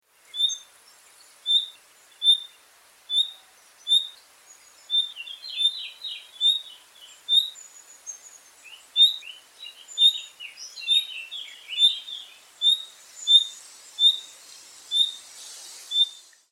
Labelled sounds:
Common Nightingale (Luscinia megarhynchos)
- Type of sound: call
- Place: Barco, Guimarães, Braga, Portugal
- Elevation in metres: 140
- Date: 2023-07-03 19:29